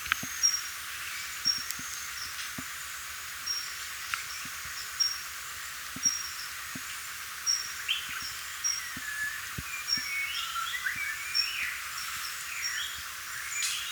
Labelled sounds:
Pale-legged Leaf Warbler (Phylloscopus tenellipes)
- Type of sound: call
- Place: Cát Tiên National Park, Vietnam
- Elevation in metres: 130
- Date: 2023-03-04 17:22